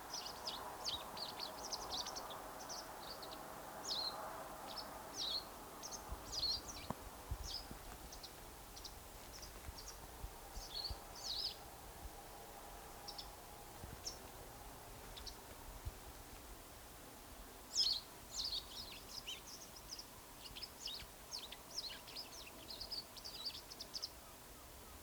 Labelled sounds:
White Wagtail (Motacilla alba)
- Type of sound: song